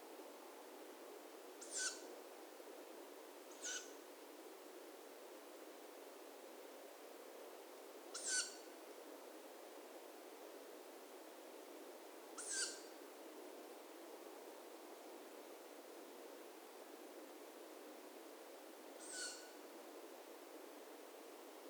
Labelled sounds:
Tawny Owl (Strix aluco)
- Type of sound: begging call